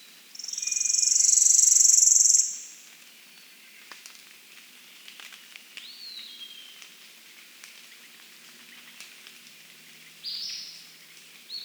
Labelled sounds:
Worm-eating Warbler (Helmitheros vermivorum)
- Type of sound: song